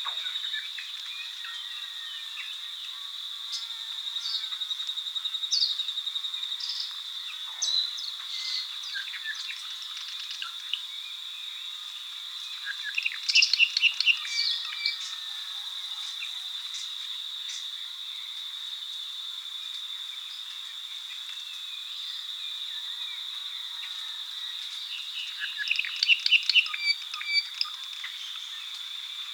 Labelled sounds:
Apapane (Himatione sanguinea)
- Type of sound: song